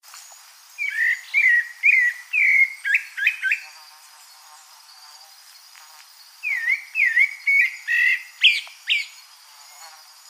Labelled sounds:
Pale-breasted Thrush (Turdus leucomelas)
- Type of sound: song
- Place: Reserva Ecológica de Guapi Açu (REGUA), RJ, Brazil
- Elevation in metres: 30
- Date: 2015-11-26 18:00